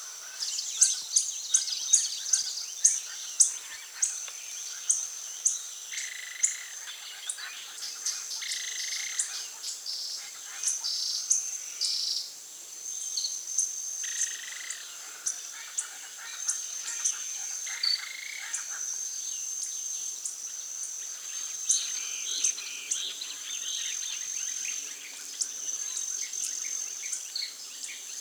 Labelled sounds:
White-tailed Goldenthroat (Polytmus guainumbi)
- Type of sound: flight call
- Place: Rio Piauí, Pontes, Feliz Deserto, Alagoas, Brazil
- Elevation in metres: 20
- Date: 2024-01-20 5:31